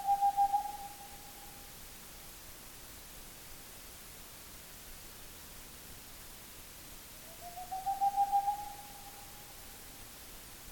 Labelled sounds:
Boreal Owl (Aegolius funereus)
- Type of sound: song